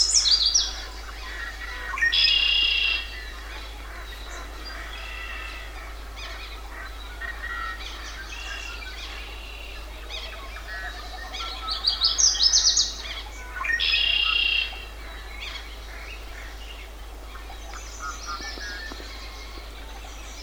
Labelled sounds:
Red-winged Blackbird (Agelaius phoeniceus)
- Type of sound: song